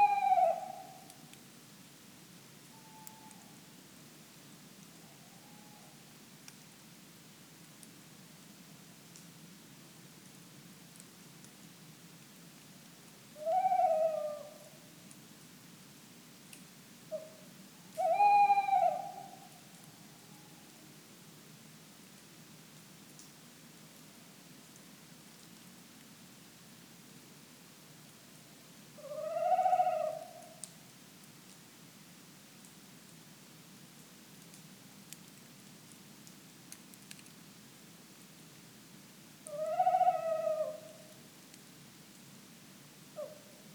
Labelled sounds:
Tawny Owl (Strix aluco)
- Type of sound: song